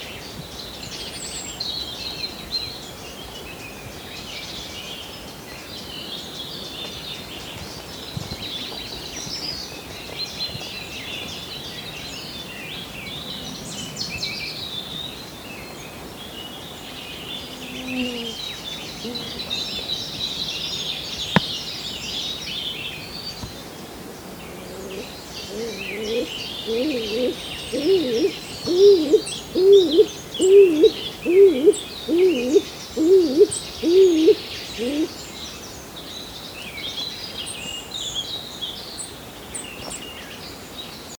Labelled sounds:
Stock Dove (Columba oenas)
- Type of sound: song